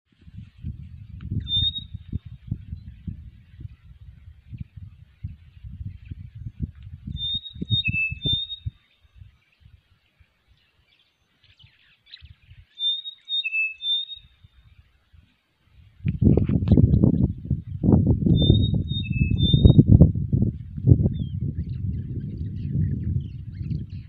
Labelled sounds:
Rosy-patched Bushshrike (Telophorus cruentus)
- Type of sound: song
- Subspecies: cathemagmenus
- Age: adult
- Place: tawi conservancy, amboseli, Kenya
- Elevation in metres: 1200
- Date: 2020-11-06 11:11